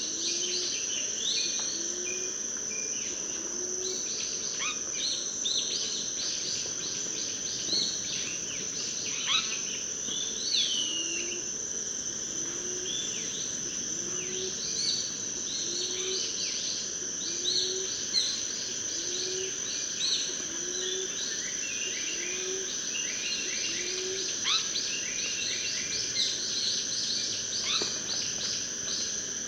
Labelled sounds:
Japanese Paradise Flycatcher (Terpsiphone atrocaudata)
- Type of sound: call